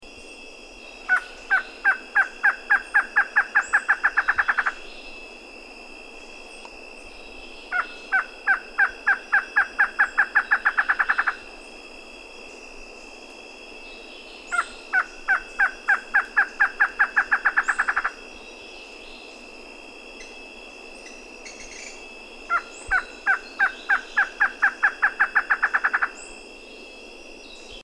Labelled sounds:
Natterer's Slaty Antshrike (Thamnophilus stictocephalus)
- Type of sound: song
- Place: Salto Apiacás, Alta Floresta, MT, Brazil
- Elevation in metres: 220
- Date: 2017-09-26 08:30